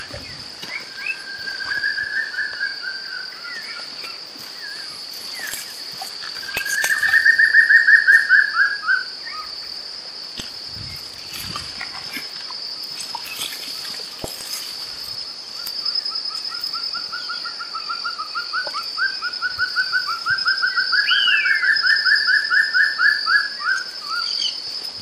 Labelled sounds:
Buff-throated Woodcreeper (Xiphorhynchus guttatus)
- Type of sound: song
- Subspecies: guttatoides
- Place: Estreito, Maranhão Fazenda Posse, Brazil
- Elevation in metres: 300
- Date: 2019-07-16 7:16